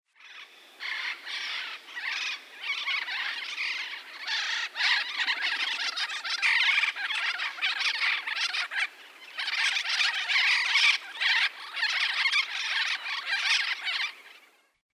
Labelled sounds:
Yellow-eared Parrot (Ognorhynchus icterotis)
- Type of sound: call
- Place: Finca La Siberia, Roncesvalles, Tolima, Colombia
- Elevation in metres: 2650
- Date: 1999-05-07
- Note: Nido: gritos lejanos y rápida aproximación de una pareja y un ayudante iniciando una serie de parloteos característicos apenas aterrizan sobre la boca del nido (parte superior de una palma –Ceroxylon- muerta; conducta diaria luego de periodos de varias horas de ausencia por forrajeo). Nótese al inicio del corte las vocalizaciones bajas del/los pichón/es dentro del nido